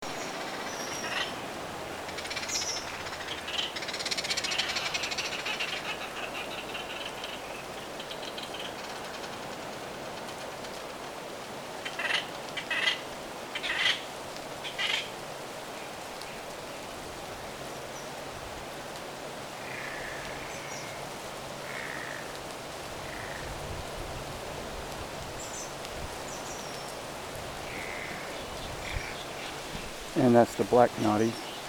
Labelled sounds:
Black Noddy (Anous minutus)
- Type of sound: call
- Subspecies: minutus
- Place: Lagon Bleu, Rangiroa, Tuamotu Arch., French Polynesia, France
- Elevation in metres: 0
- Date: 2012-03-13 9:30
- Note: Roosting in Tournefortia, natural calls